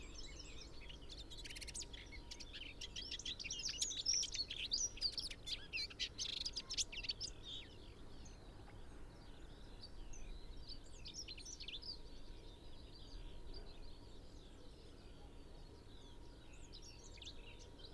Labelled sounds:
Lesser Whitethroat (Curruca curruca)
- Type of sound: song
- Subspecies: curruca
- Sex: male
- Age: adult
- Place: Ryedale District (near Helperthorpe), North Yorkshire, England, United Kingdom
- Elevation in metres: 110
- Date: 2022-04-25 06:57